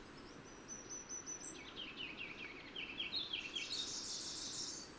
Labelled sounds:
Ruby-crowned Kinglet (Corthylio calendula)
- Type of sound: song
- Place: John Prince Research Forest, Canada
- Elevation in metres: 750
- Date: 2022-05-13 07:00